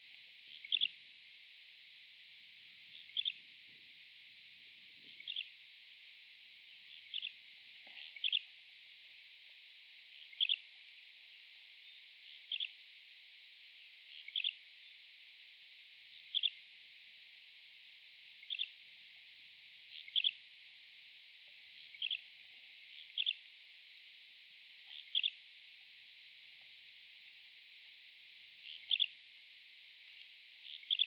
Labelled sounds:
Iberian Grey Shrike (Lanius meridionalis)
- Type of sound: call, second type of call
- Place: Istres, Bouches-du-Rhône, Provence-Alpes-Côte d'Azur, France
- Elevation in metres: 20
- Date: 2017-02-26 16:00